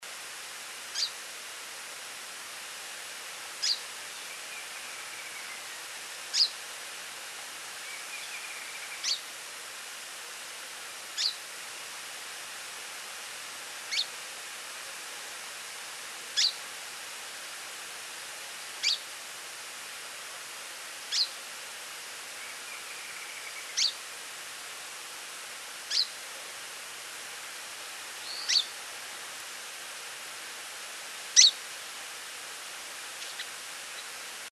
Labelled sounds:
Unicolored Antwren (Myrmotherula unicolor)
- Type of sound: call
- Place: Bopiranga, Itanhaém, São Paulo, Brazil
- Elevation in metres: 10
- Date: 1990-02-03 12:00
- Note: Fita K7 01-23